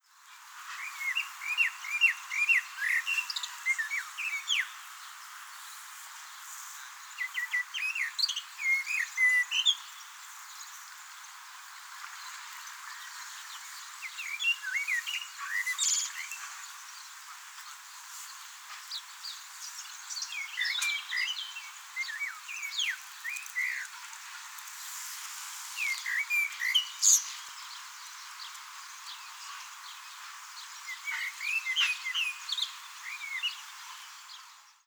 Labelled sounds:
Common Blackbird (Turdus merula)
- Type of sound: song
- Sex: male
- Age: adult
- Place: Chiavari, Città Metropolitana di Genova, Liguria, Italy
- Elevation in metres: 10
- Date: 2023-04-23 10:11